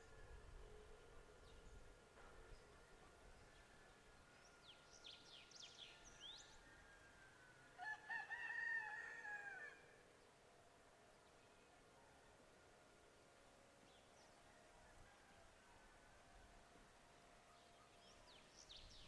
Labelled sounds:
House Bunting (Emberiza sahari)
- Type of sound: song